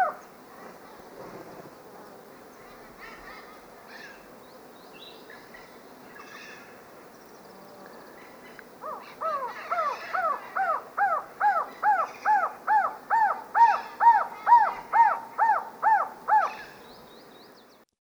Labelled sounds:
Ecuadorian Trogon (Trogon mesurus)
- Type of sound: song